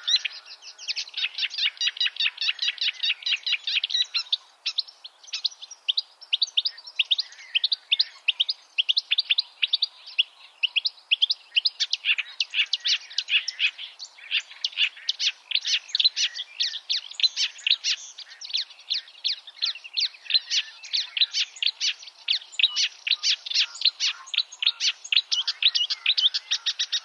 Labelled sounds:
Marsh Warbler (Acrocephalus palustris)
- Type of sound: song